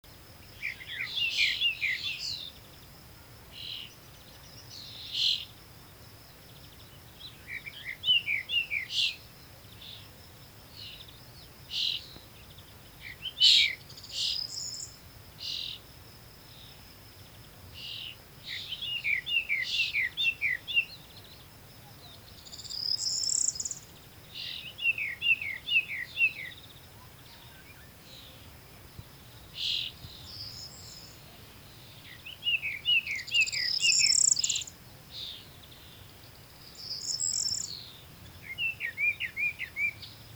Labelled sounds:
Western Orphean Warbler (Curruca hortensis)
- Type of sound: song
- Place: Vila Chã de Braciosa, Miranda do Douro, Bragança, Portugal
- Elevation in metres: 700
- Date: 2018-05-26 10:00